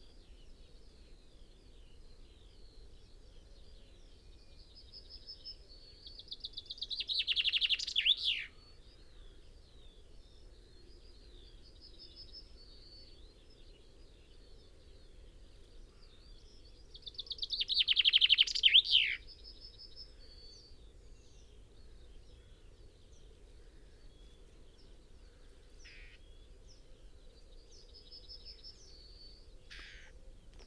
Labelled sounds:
Common Chaffinch (Fringilla coelebs)
- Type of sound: song